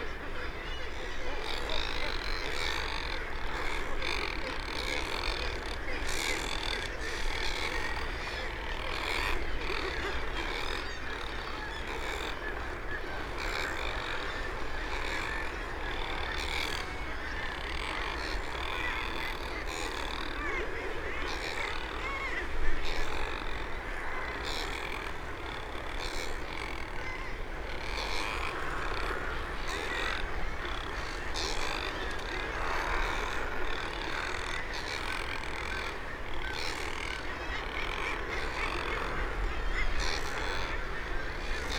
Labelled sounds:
Razorbill (Alca torda)
- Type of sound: call